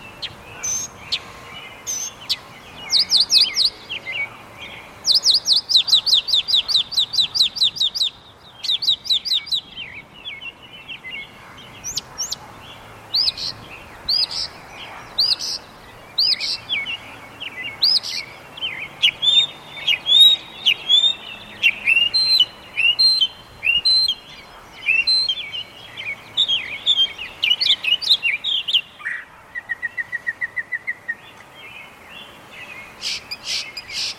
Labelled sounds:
Northern Mockingbird (Mimus polyglottos)